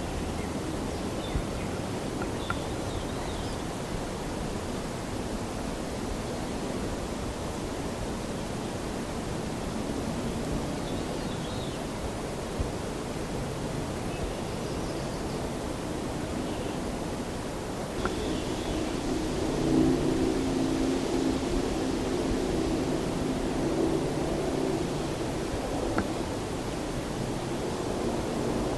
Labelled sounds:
Veery (Catharus fuscescens)
- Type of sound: song